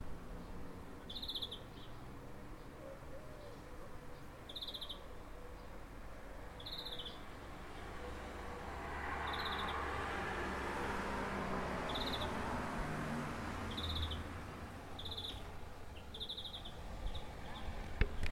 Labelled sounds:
European Greenfinch (Chloris chloris)
- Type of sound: call
- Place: Tarragonès (near Cambrils), Tarragona, Catalunya, Spain
- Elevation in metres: 30
- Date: 2020-05-09 11:00